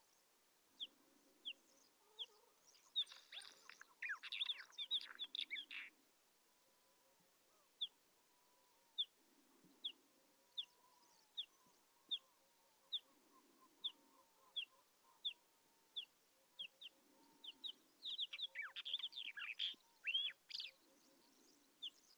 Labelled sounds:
Isabelline Wheatear (Oenanthe isabellina)
- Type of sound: song